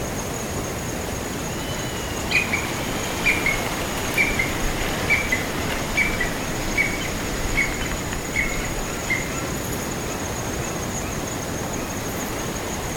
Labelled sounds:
Great Rufous Woodcreeper (Xiphocolaptes major)
- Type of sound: song
- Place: Pilcomayo, Formosa, Argentina
- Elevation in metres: 70
- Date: 2018-04-18 14:00